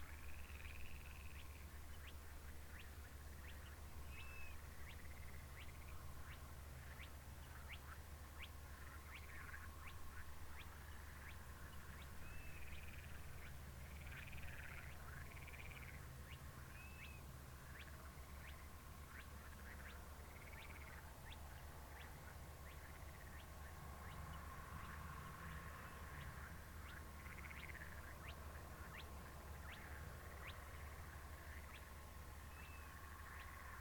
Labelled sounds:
Water Rail (Rallus aquaticus)
- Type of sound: flight call